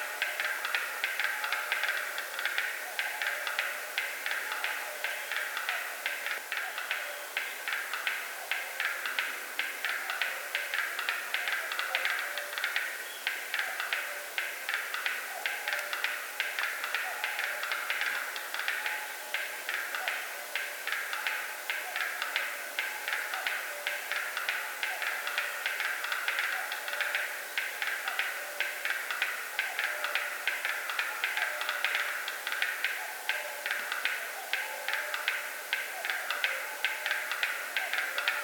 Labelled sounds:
Black-billed Capercaillie (Tetrao urogalloides)